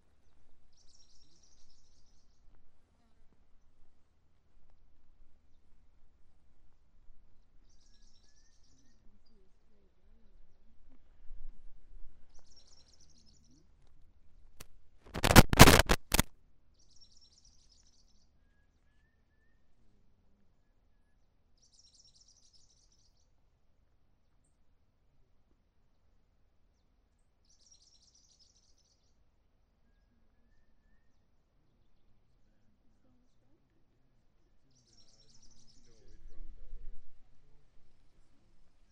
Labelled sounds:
Grey-bellied Flowerpiercer (Diglossa carbonaria)
- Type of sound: song